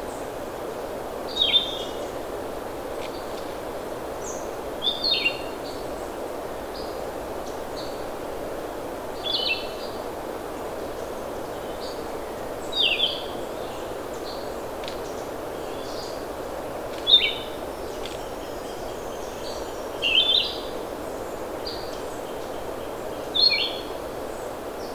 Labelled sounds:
Andean Solitaire (Myadestes ralloides)
- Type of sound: song